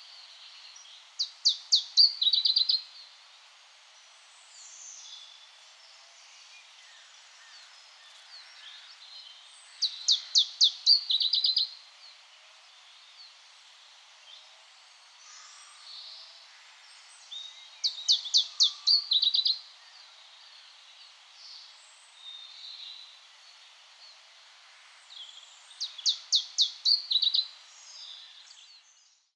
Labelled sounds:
Iberian Chiffchaff (Phylloscopus ibericus)
- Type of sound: song